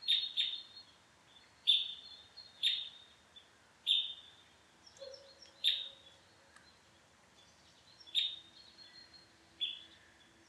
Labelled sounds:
Parrot Crossbill (Loxia pytyopsittacus)
- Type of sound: flight call